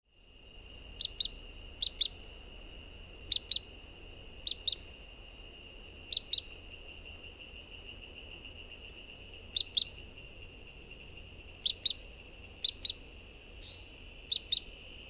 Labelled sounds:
Scaled Antbird (Drymophila squamata)
- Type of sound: call
- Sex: male
- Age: adult
- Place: Tijuca National Park, Rio de Janeiro, RJ, Brazil
- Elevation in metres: 500
- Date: 2020-09-04 10:43
- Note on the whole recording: Chamados espontâneos enquanto a ave forrageava